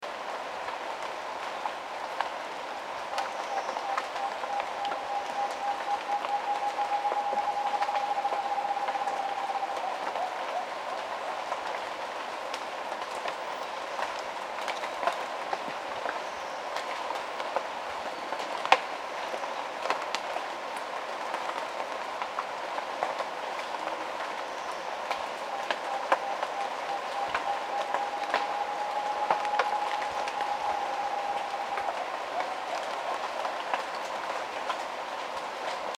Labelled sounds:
Short-tailed Antthrush (Chamaeza campanisona)
- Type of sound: song
- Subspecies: obscura
- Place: Uiramutã, State of Roraima, Brazil
- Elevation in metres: 1600
- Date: 2019-12-17 07:00